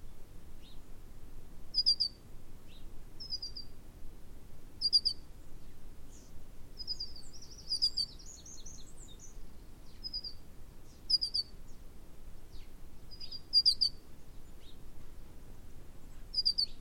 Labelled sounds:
Dunnock (Prunella modularis)
- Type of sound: call